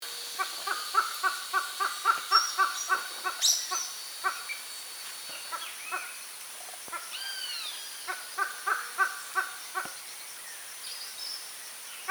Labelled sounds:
Boat-billed Heron (Cochlearius cochlearius)
- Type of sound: call
- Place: Reserva Ecológica de Guapi Açu (REGUA), RJ, Brazil
- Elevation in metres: 30
- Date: 2017-10-25 12:30
- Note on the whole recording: About 60ft away in early successional Atlantic rain forest near wetland. Birds were flushed across a small bay and then proceeded to call for awhile, possibly an alarm due to my presence